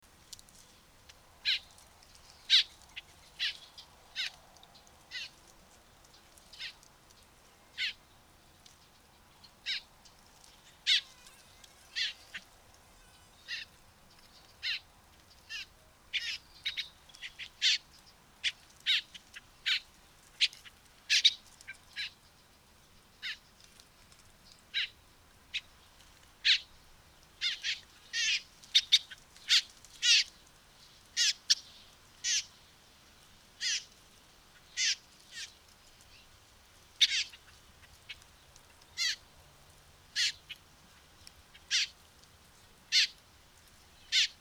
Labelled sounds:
Tricolored Blackbird (Agelaius tricolor)
- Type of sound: call
- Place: Algoma Road, Klamath Falls, Klamath Co., Oregon, United States
- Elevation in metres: 1300
- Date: 2013-07-18 10:00
- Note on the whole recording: natural vocalizations; calls from a flock of about 20 birds perched in a large juniper located at the edge of an agricultural/shrubland interface. The flock was mostly females and older juveniles, with a few adult males. During this cut I saw adult females make almost every call in the cut, but the lower pitched calls at, for example, 1:18 came at least some of the time from male birds